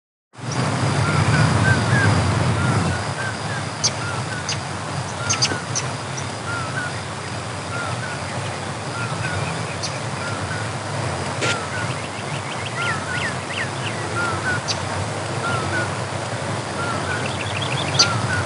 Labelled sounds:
Common Poorwill (Phalaenoptilus nuttallii)
- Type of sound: call, northern mockingbird in foreground
- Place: California (near Orange), Orange County, California, United States
- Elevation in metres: 190
- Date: 2017-03-17 19:30